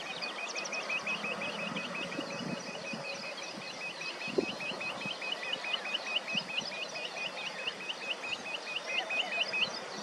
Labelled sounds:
Rock Bush Quail (Perdicula argoondah)
- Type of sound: song
- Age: adult
- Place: Itangihal, Bijapur, Karnataka, India
- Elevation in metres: 550
- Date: 2021-07-30 07:30